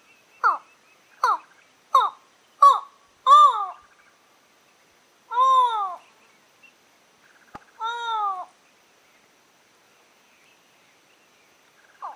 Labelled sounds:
Collared Forest Falcon (Micrastur semitorquatus)
- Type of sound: song